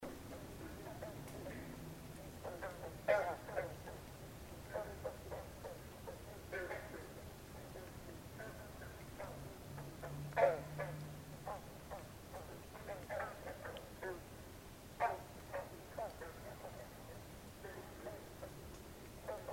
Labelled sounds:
Bronze Frog (Aquarana clamitans)
- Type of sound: advertisement call
- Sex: male
- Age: adult
- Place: Agatha A. Durland Scout Reservation, Putnam Valley, New York, United States
- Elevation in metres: 0
- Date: 2014-06-10 02:40
- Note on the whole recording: Chorus with focus on one male with a particularly booming voice. He characteristically never gives more than two notes per call, and often only one. Also often called "green frog", particularly in the north. These northern frogs are sometimes given the subspecies designation melanota, but AMNH/ASW treats the species as monotypic per MacGuigan et al. (2022). Often nowadays classified in Lithobates (e.g., in AmphibiaWeb)